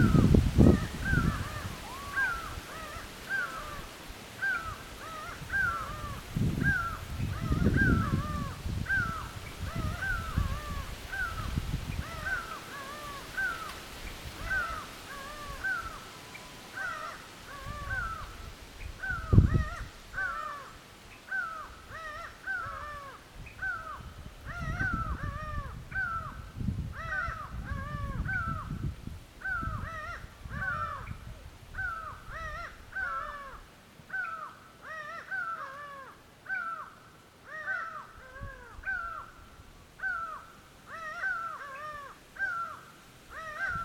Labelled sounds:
Laughing Falcon (Herpetotheres cachinnans)